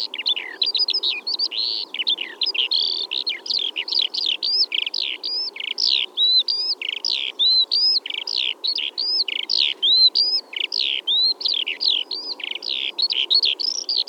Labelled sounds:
Eurasian Skylark (Alauda arvensis)
- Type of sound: song